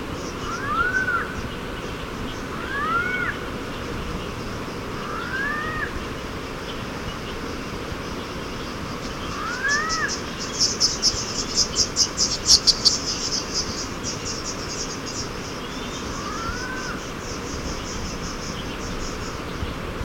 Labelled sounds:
Andean Potoo (Nyctibius maculosus)
- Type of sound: song